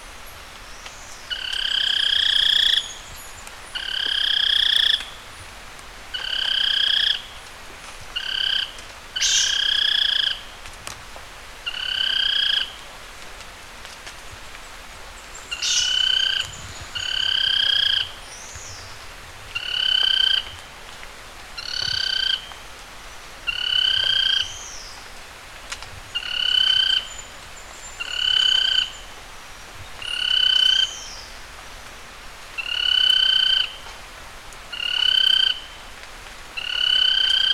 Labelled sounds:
Spillmann's Tapaculo (Scytalopus spillmanni)
- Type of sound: song